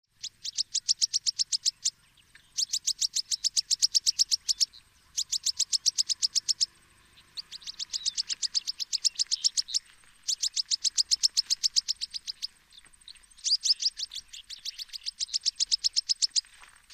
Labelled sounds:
Stout Cisticola (Cisticola robustus)
- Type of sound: song
- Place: Pian Upe National Park, Uganda
- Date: 2022-06-13 17:00
- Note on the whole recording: Presumably this species. Singing from a perch, a long grass halm, about a meter high